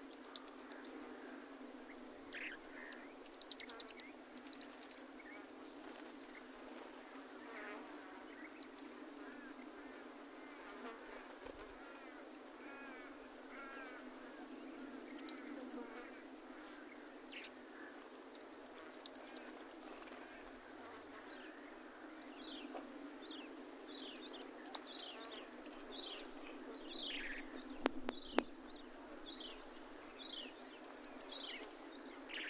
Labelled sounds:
Slender-billed Thornbill (Acanthiza iredalei)
- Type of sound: song